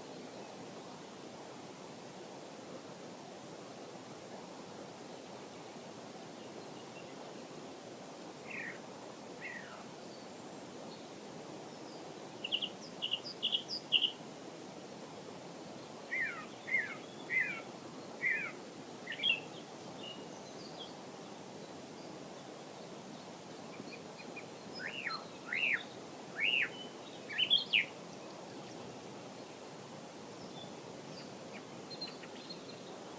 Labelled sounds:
Song Thrush (Turdus philomelos)
- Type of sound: song